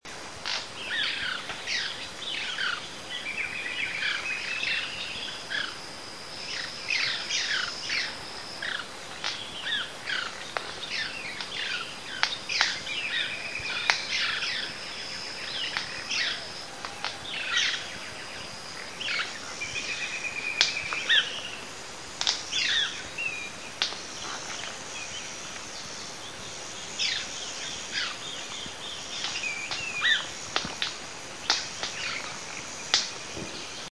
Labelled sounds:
White-bearded Manakin (Manacus manacus)
- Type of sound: song
- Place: Mapane, Suriname
- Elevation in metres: 20
- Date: 1984-09-18